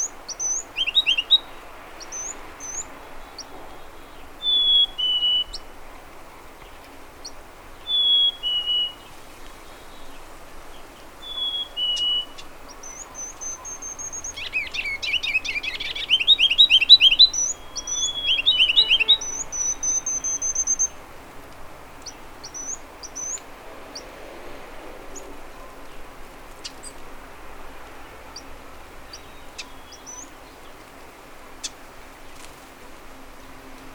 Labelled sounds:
Ruby-crowned Kinglet (Corthylio calendula)
- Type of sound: song